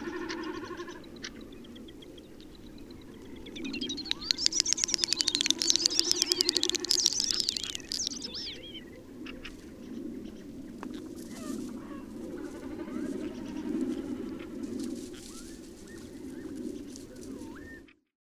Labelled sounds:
Great Snipe (Gallinago media)